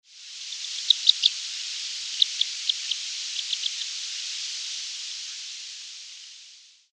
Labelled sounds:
Short-billed Miner (Geositta antarctica)
- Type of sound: song
- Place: El Porvenir, Tierra del Fuego, XII Region, Chile
- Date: 1999-11-13